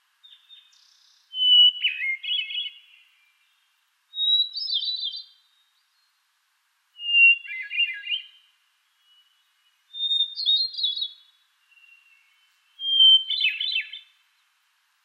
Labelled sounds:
Hermit Thrush (Catharus guttatus)